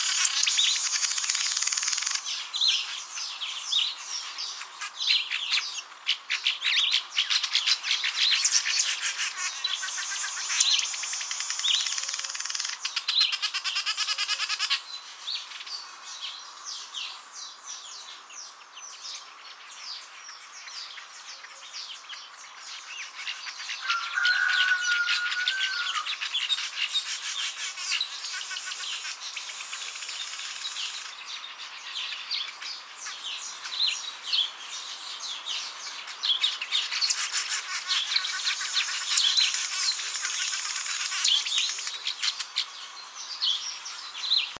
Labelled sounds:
Cape Weaver (Ploceus capensis)